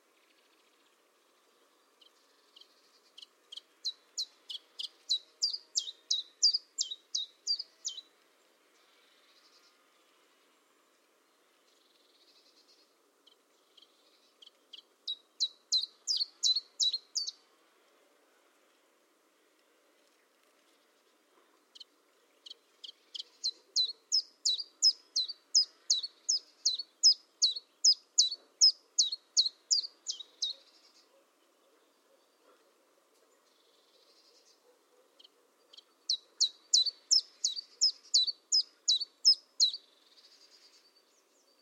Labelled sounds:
Common Chiffchaff (Phylloscopus collybita)
- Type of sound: song